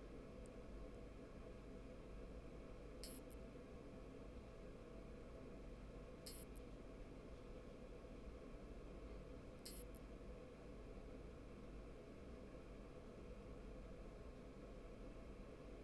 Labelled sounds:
More-modest Plump Bush-cricket (Isophya modestior)
- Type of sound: calling song